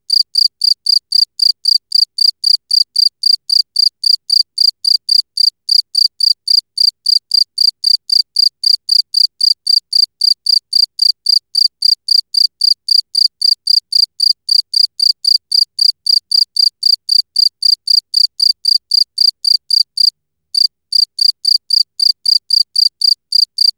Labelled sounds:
Field Cricket (Gryllus campestris)
- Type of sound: calling song